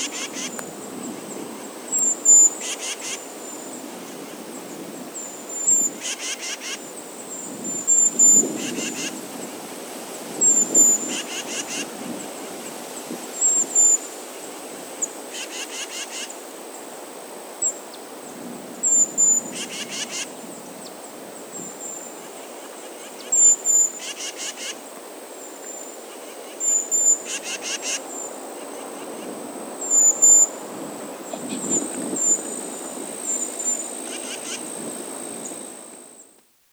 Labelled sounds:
Black-crested Titmouse (Baeolophus atricristatus)
- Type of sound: call